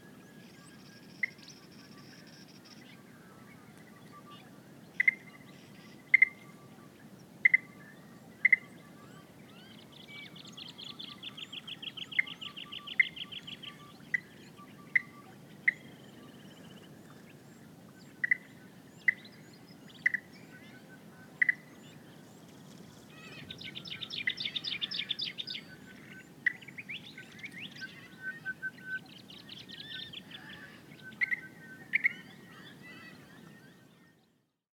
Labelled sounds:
Singing Honeyeater (Gavicalis virescens)